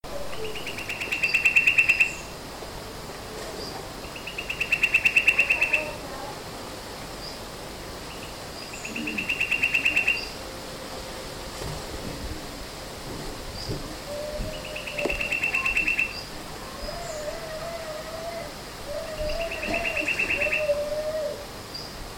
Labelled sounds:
White-throated Treecreeper (Cormobates leucophaea)
- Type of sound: call
- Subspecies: minor
- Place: Old Boonjie Road, Topaz, Tablelands Regional, Queensland, Australia
- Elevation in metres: 800
- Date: 2020-11-16 15:30
- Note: Singing loudly near the house, the less usual song type